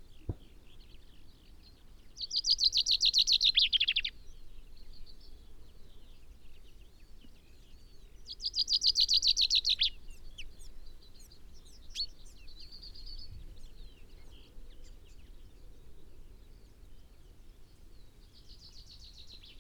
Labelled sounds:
Common Chaffinch (Fringilla coelebs)
- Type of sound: song